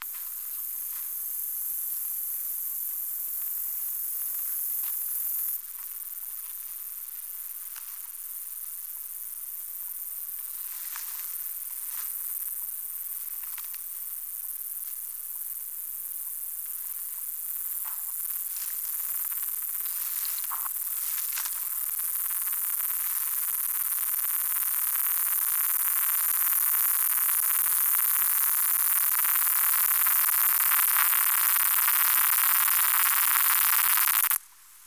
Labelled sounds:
Deracantha onos
- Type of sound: calling song
- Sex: male
- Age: adult
- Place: Selenge Aimag, Amarbayasgalant, environs of Amarbayasgalant, Mongolia
- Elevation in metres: 1000
- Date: 1997-08-22
- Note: Filename: dron9704.wav; tape no.: S97/2; in Seggenroehricht